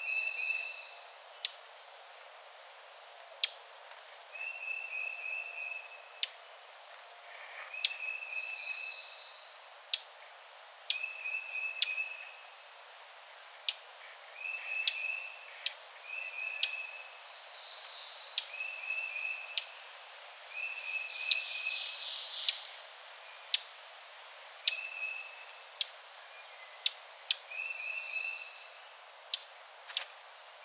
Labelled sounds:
Black-throated Blue Warbler (Setophaga caerulescens)
- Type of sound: call
- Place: Goshen, Hampshire Co., Massachusetts, United States
- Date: 2008-06-20 10:30